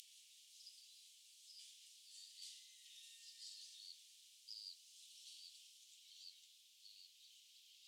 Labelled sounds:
Iago Sparrow (Passer iagoensis)
- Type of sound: call
- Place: Tarrafal, Tarrafal de São Nicolau, Cape Verde
- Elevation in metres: 10
- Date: 2022-04-17 09:30